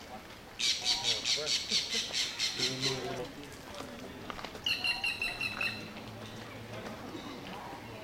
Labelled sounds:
Green Jay (Cyanocorax luxuosus)
- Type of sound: alarm call, call
- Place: Reserva del Merendón, Sendero de la Coca Cola. San Pedro Sula, Cortés, Honduras
- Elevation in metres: 360
- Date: 2014-06-01 08:30